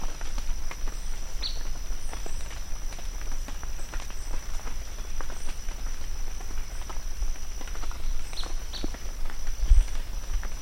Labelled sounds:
Blackish Pewee (Contopus nigrescens)
- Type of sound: song
- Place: Nangaritza, Zamora-Chinchipe, Ecuador
- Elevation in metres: 1100
- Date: 2014-02-05 11:30